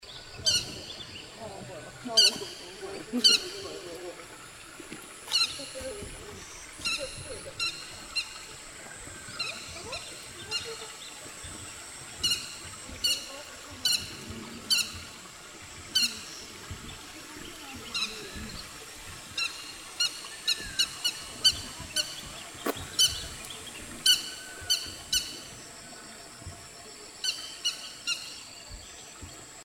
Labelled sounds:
Grey-headed Lapwing (Vanellus cinereus)
- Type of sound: alarm call, flight call
- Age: adult
- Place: Wuyuan county, Shangrao, Jiangxi, China
- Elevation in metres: 120
- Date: 2021-06-19 10:00